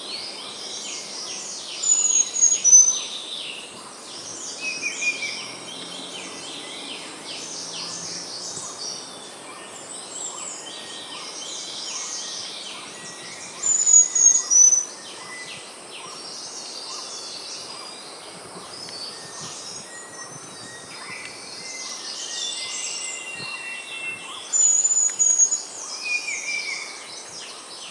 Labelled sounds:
Small Niltava (Niltava macgrigoriae)
- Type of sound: song
- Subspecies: macgrigoriae
- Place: Tha Pha, Mae Chaem District, Chiang Mai, Thailand
- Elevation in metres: 1700
- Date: 2024-02-29 06:00